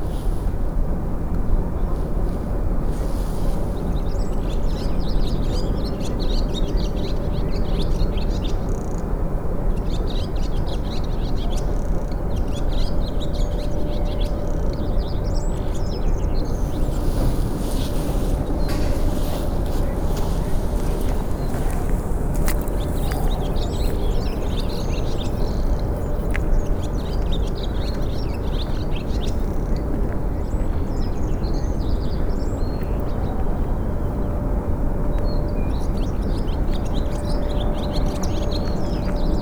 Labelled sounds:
Barn Swallow (Hirundo rustica)
- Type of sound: song